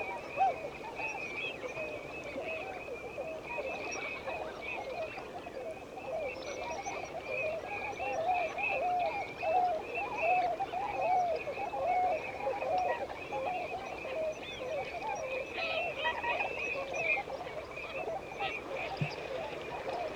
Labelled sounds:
Tundra Swan (Cygnus columbianus)